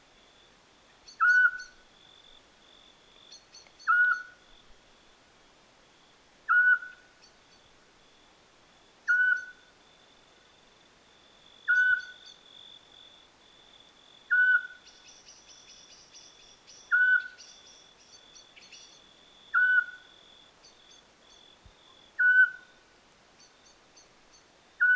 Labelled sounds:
Eurasian Scops Owl (Otus scops)
- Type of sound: call
- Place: Montejaque (Hundidero), Málaga, Andalusia, Spain
- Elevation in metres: 700
- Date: 2021-08-12 21:30